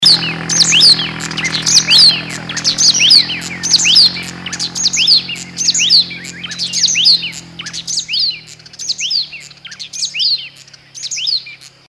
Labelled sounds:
Chubb's Cisticola (Cisticola chubbi)
- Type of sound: song
- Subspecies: discolor
- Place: Kilum Ijim Protected Area, Lake Oku, Cameroon
- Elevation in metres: 2300
- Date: 2012-04-04
- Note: several birds duetting next to the road